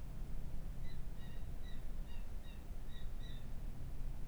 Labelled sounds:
Eurasian Coot (Fulica atra)
- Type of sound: call, flight call, nocturnal flight call
- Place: La Boette (near Loire-Authion), Maine-et-Loire, Pays de la Loire, France
- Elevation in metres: 20
- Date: 2024-02-10 05:39
- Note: ID ?